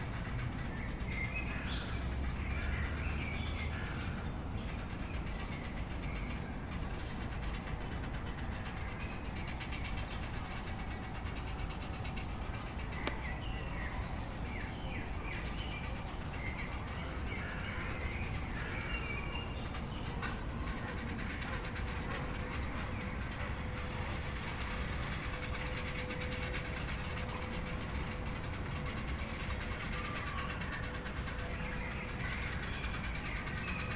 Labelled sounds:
Grey Heron (Ardea cinerea)